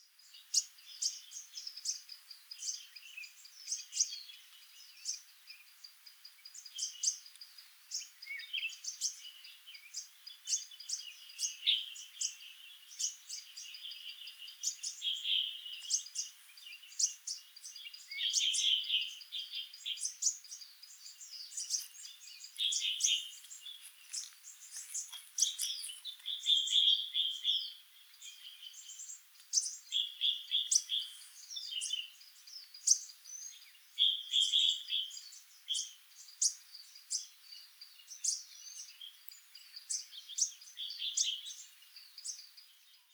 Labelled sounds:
Mrs. Gould's Sunbird (Aethopyga gouldiae)
- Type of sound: call
- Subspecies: dabryii
- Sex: male
- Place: Phou Sam Soum, Xiangkhouang, Laos
- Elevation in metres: 2400
- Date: 2021-01-18 10:15
- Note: Possibly also Black-crested Bulbul in background